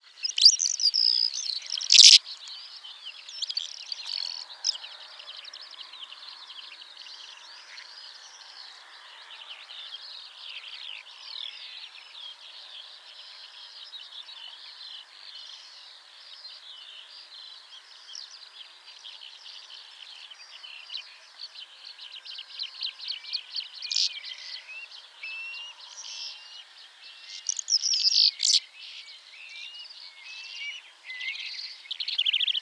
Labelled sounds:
Calandra Lark (Melanocorypha calandra)
- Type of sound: call, flight call, song
- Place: Saint-Martin-de-Crau, Bouches-du-Rhône, Provence-Alpes-Côte d'Azur, France
- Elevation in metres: 20
- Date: 2018-04-14 08:00